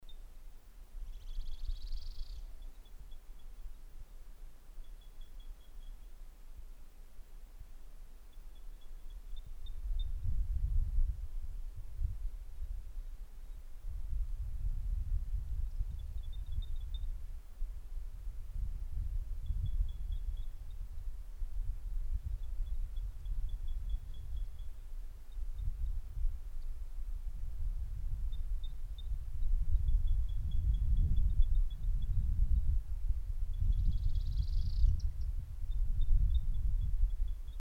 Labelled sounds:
Streak-backed Canastero (Asthenes wyatti)
- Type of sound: song
- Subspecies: sanctaemartae
- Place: Laguna #2, Complejo de Lagunas de Sevilla, Sierra Nevada de Santa Marta, Ciénaga, Magdalena, Colombia
- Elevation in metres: 3600
- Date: 2015-12-12 10:00